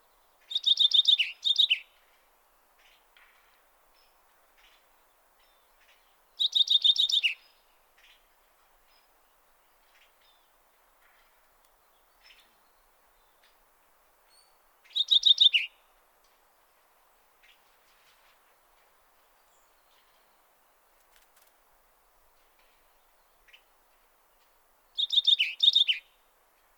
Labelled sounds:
Olive Warbler (Peucedramus taeniatus)
- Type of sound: song
- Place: Rustler Park, Chiricahua Mountains, Cochise County, Arizona, United States
- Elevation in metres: 2570
- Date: 2007-07-06 09:05